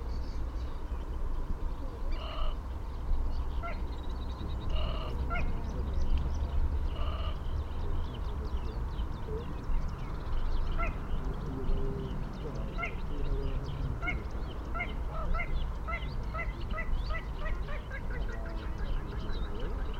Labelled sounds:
Little Crake (Zapornia parva)
- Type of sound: song